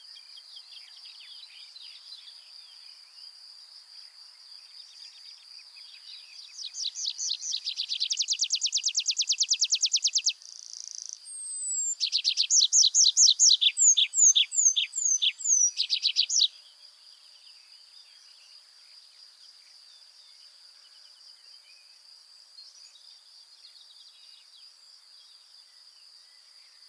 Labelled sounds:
Tree Pipit (Anthus trivialis)